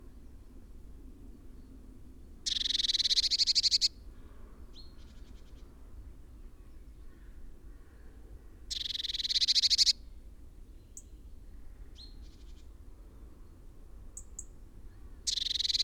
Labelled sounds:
Eurasian Blue Tit (Cyanistes caeruleus)
- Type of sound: call
- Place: Ryedale (near West Lutton), North Yorkshire, England, United Kingdom
- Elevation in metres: 100
- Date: 2015-01-26 07:56